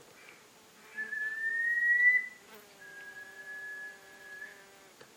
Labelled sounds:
Eastern Striolated Puffbird (Nystalus striolatus)
- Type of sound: song
- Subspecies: torridus
- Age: adult
- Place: Sinop, Cascalheiras - Mato Grosso, Brazil
- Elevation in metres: 340
- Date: 2022-09-18 8:43
- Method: in the hand